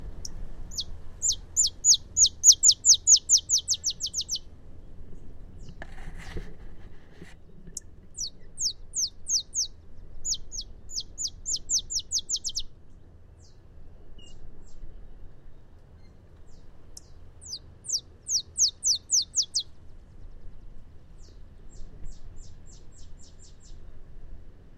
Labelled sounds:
Olive Sparrow (Arremonops rufivirgatus)
- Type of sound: song
- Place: General Bravo, Nuevo León, Mexico
- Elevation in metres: 260
- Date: 2017-04-09 09:30
- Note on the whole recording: wildtronics mono amplified DR05 two birds